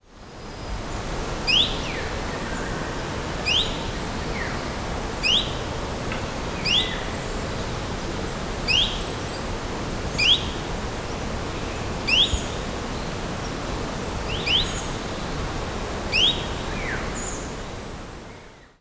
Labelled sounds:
Common Chiffchaff (Phylloscopus collybita)
- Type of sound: call
- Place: ROD Browarnik (near Tychy), Tychy, śląskie, Poland
- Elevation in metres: 260
- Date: 2019-07-07 08:30